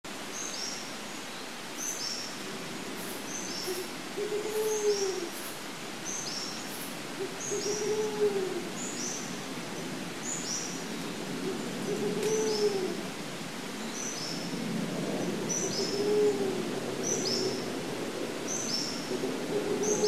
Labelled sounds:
Brown Wood Owl (Strix leptogrammica)
- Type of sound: song
- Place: Tai Po Kau, China
- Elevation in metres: 200
- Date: 2011-05-10 19:00